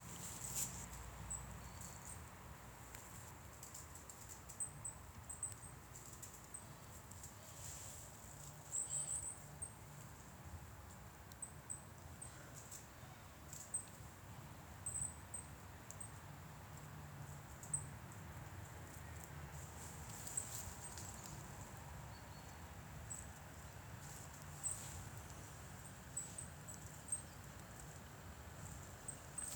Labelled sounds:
Goldcrest (Regulus regulus)
- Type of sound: call
- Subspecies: regulus
- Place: Gmina Kęty (near Kęty), Powiat oświęcimski, Małopolskie, Poland
- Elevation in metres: 280
- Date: 2023-11-04 14:40
- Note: migrating flock in Pinus sylvestris in urban area